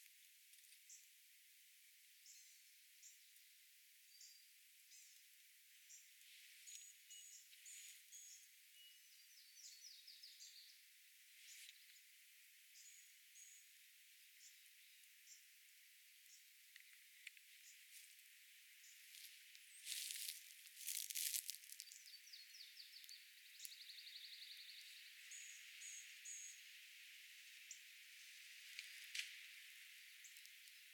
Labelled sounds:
Yellow-throated Warbler (Setophaga dominica)
- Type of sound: song